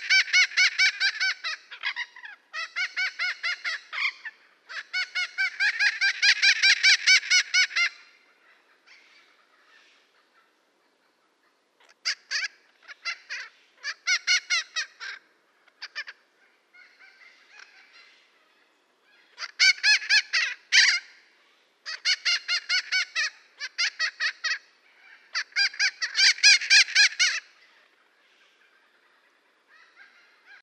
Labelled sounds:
Thick-billed Parrot (Rhynchopsitta pachyrhyncha)
- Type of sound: call